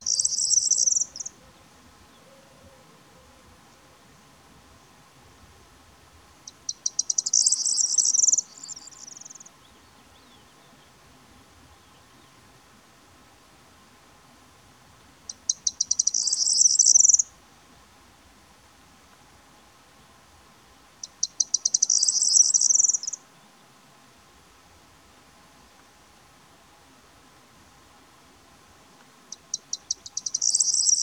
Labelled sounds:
Corn Bunting (Emberiza calandra)
- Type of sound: song
- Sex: male
- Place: Ain Nehass, El Khroub, Wilaya de Constantine, Algeria
- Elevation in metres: 700
- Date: 2017-03-31 10:08
- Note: Oiseau perché, chantant sur un arbuste